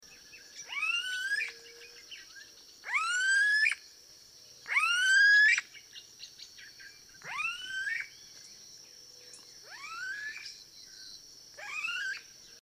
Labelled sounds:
Smooth-billed Ani (Crotophaga ani)
- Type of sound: call
- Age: adult
- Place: Barba Azul Nature Reserve, Beni, Bolivia
- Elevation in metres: 150
- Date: 2021-11-18 06:05